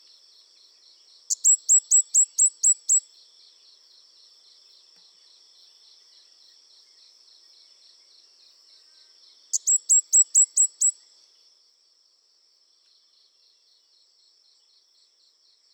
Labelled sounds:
Orange-bellied Flowerpecker (Dicaeum trigonostigma)
- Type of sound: song
- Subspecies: flaviclunis
- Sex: male
- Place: Sarinbuana, Selemadeg, Tabanan Regency, Bali, Indonesia
- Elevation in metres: 800
- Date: 2022-03-22 07:30
- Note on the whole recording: Perched prominently in tree. Normalised, 12dB HP filter at 1kHz